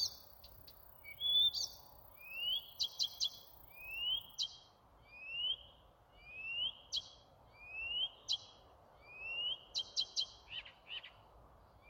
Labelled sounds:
Blyth's Reed Warbler (Acrocephalus dumetorum)
- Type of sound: song